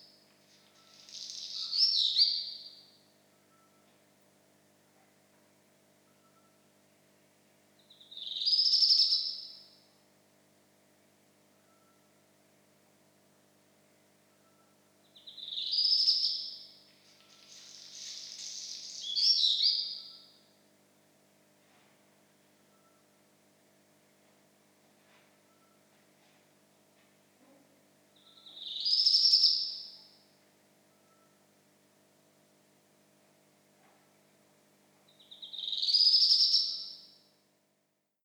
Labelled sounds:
Black Redstart (Phoenicurus ochruros)
- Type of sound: song